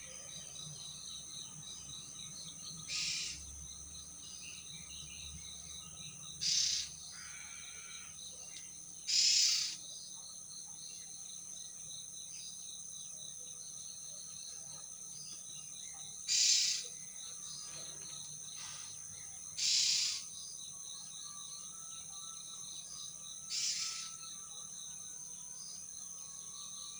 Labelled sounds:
Indian Golden Oriole (Oriolus kundoo)
- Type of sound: call
- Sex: male
- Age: adult
- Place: My House, Ranvi, Ratnagiri, Maharashtra, India
- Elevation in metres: 130
- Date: 2022-10-13 11:00
- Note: A pair seen on fruited tree in backyard, male calling